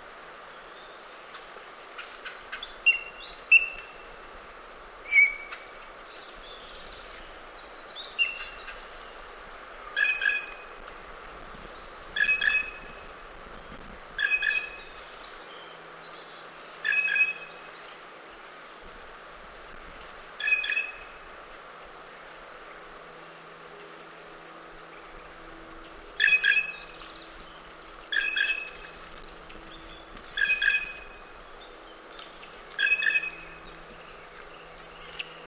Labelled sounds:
Blue Jay (Cyanocitta cristata)
- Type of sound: call